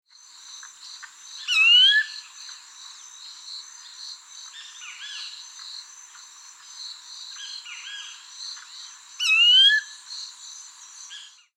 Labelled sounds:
Clay-colored Thrush (Turdus grayi)
- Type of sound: call
- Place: Carara NP area, Puntarenas, Costa Rica
- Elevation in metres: 10
- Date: 2010-03-22 17:55
- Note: (Background: Great Kiskadee)